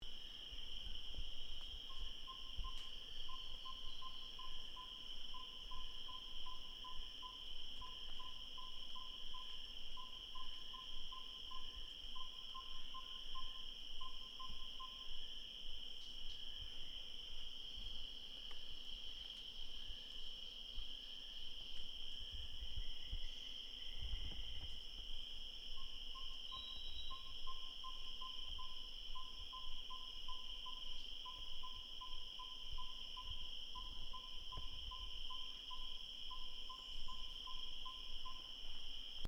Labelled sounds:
Yellow-rumped Tinkerbird (Pogoniulus bilineatus)
- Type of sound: song
- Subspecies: leucolaimus
- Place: Rumpi Hills northwest of Dikome Balue, Cameroon
- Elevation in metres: 1400
- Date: 2015-03-22 12:50
- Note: Calling in the subcanopy of disturbed submontane forest